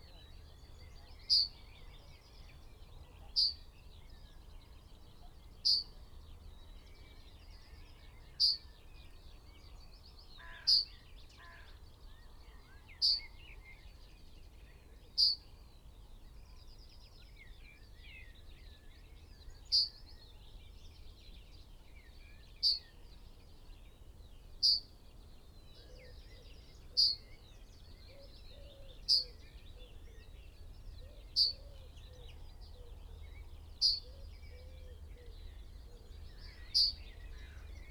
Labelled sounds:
Yellowhammer (Emberiza citrinella)
- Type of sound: call